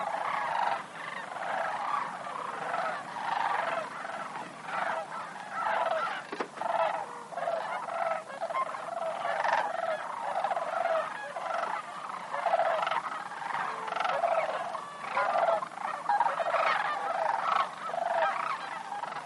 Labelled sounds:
Sandhill Crane (Antigone canadensis)
- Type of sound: call